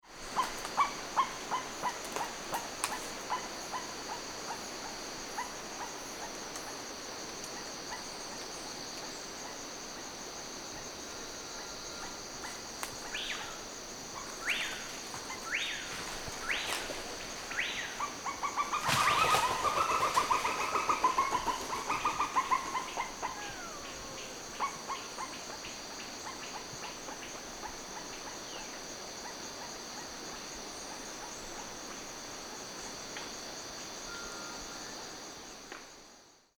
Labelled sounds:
Black Curassow (Crax alector)
- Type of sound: alarm call and flight noise
- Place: Mont Itoupé, French Guiana
- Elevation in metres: 750
- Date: 2010-10-04
- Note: By at least 3 birds